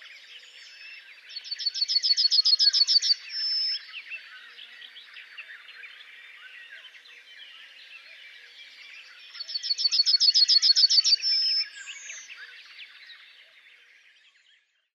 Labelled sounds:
Yellowhammer (Emberiza citrinella)
- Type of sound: song